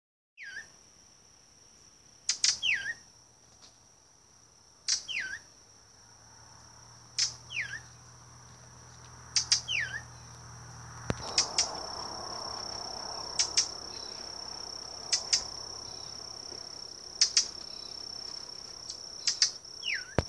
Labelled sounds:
Brown Thrasher (Toxostoma rufum)
- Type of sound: call
- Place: Abandoned Restaurant, Bahamas
- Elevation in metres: 10
- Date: 2014-12-08 08:00